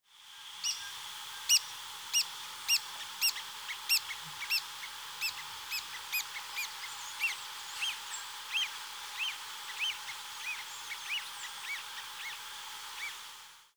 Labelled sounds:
Paradise Jacamar (Galbula dea)
- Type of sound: song
- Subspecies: dea
- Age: adult
- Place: Manaus, Manaus, Amazonas, Brazil
- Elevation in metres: 70
- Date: 2021-03-28 11:13
- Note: Recording slightly modified for better playback. A group of 3 birds in a tall dead tree in a old secundary terra firme forest border, seemed slightly agitated, but after a few minutes without playback they gone back to hunting insects. They flew from the branch, catched the insect and came back at the same branch, behavior also noted in kingbirds and flycatchers